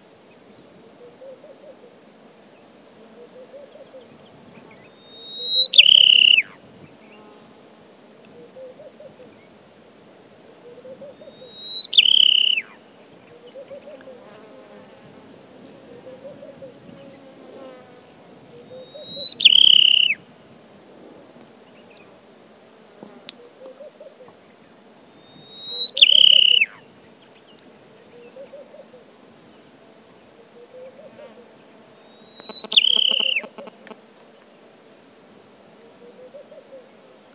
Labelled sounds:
African Rock Pipit (Anthus crenatus)
- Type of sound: song